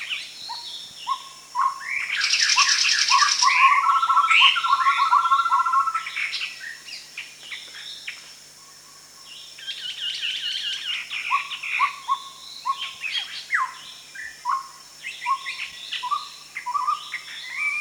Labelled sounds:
Chestnut-rumped Babbler (Stachyris maculata)
- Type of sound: song